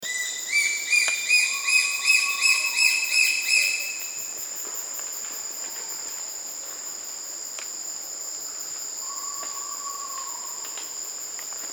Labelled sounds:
Moluccan Goshawk (Accipiter henicogrammus)
- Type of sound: song
- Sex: female
- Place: north of Weda Resort, Central Halmahera, North Maluku (approx location), Indonesia
- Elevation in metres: 120
- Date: 2017-08-15 08:37
- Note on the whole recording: same bird as XC413607